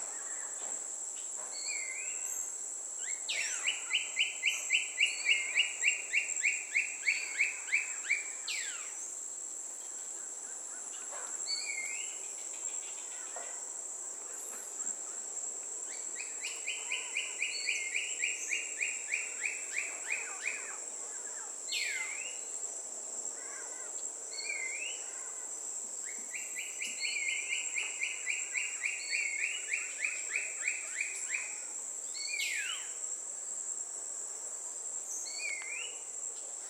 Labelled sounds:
Cocoa Woodcreeper (Xiphorhynchus susurrans)
- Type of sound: song